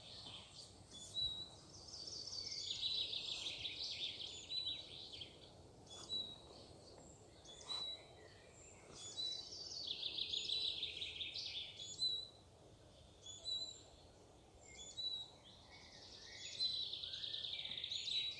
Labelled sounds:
Eurasian Siskin (Spinus spinus)